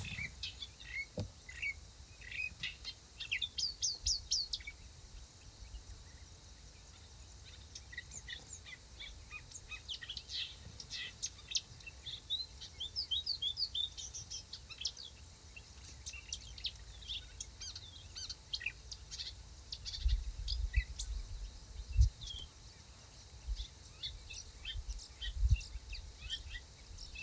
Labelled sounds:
Marsh Warbler (Acrocephalus palustris)
- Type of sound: song
- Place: Thembisile Hani Local Municipality (near Die Bron Vakansiedorp), Nkangala, Mpumalanga, South Africa
- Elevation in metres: 1200
- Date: 2021-03-10 09:30